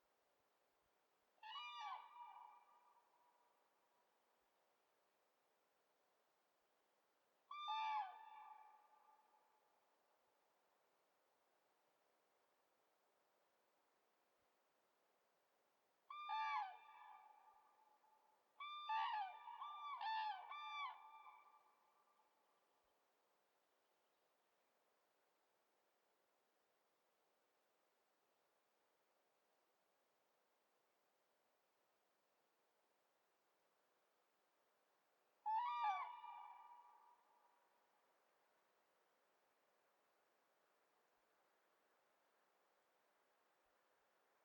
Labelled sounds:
Common Crane (Grus grus)
- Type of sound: call